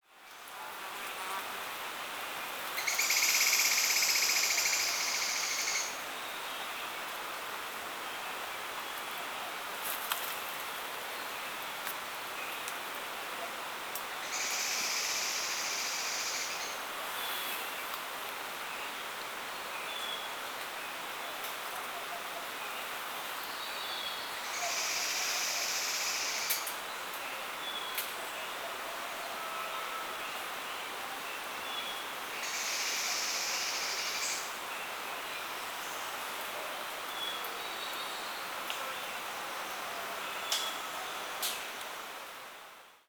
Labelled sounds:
Yellow-headed Manakin (Chloropipo flavicapilla)
- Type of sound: alarm call
- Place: Reserva Natural Pompeya, Colombia
- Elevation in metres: 1700
- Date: 2022-01-25 10:00